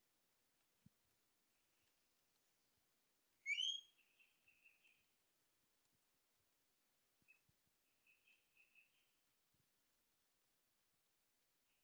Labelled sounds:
Indochinese Green Magpie (Cissa hypoleuca)
- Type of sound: call